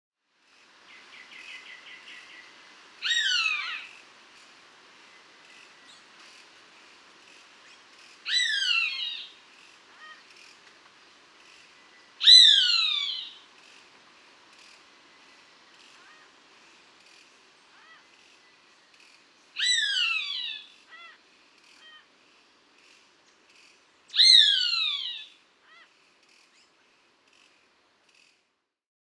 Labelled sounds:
Roadside Hawk (Rupornis magnirostris)
- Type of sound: call